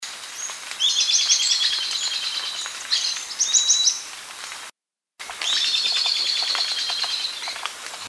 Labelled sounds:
Southern Beardless Tyrannulet (Camptostoma obsoletum)
- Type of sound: call, song
- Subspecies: cinerascens
- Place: Road to Remanso, Lençóis, Chapada Diamantina, BA, Brazil
- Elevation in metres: 400
- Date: 1997-07-18 06:57